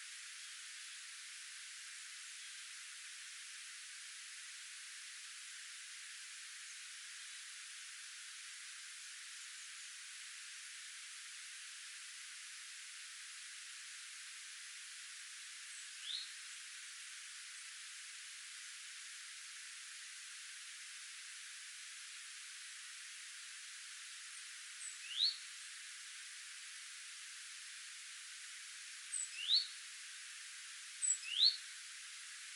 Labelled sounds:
Great Tit (Parus major)
- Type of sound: call